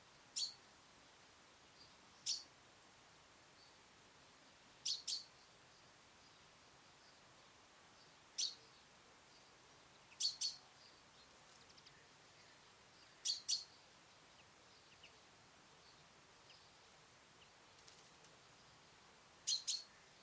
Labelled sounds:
Common Chaffinch (Fringilla coelebs)
- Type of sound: call
- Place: Fay-aux-Loges, Loiret, Centre-Val de Loire, France
- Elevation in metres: 110
- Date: 2019-07-18 07:40